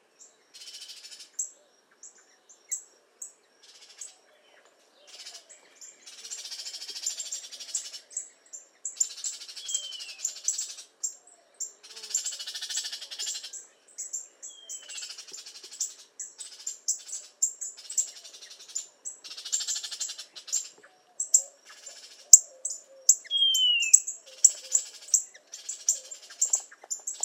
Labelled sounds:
Streak-backed Oriole (Icterus pustulatus)
- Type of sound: call